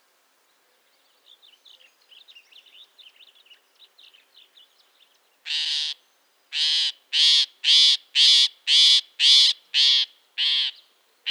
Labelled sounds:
Loggerhead Shrike (Lanius ludovicianus)